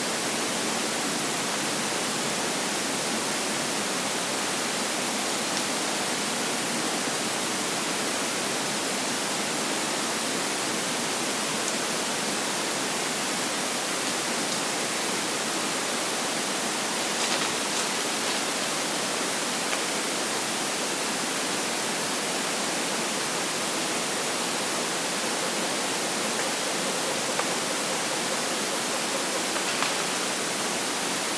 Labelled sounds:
Western Screech Owl (Megascops kennicottii)
- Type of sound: call